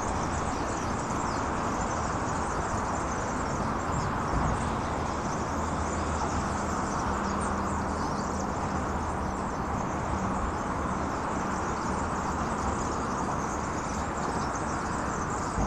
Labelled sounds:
European Serin (Serinus serinus)
- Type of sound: song